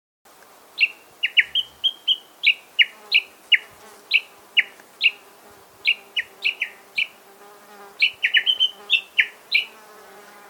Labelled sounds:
Japanese Bush Warbler (Horornis diphone)
- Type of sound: alarm call
- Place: Gurye-gun, Jeollanam-do, South Korea
- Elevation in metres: 1300
- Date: 2020-06-19 15:00